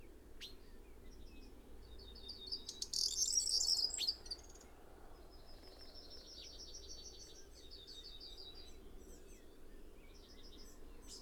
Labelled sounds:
Corn Bunting (Emberiza calandra)
- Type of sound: song
- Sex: male
- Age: adult
- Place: Ryedale District, (near West Lutton), North Yorkshire, England, United Kingdom
- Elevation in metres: 90
- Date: 2019-06-07 05:13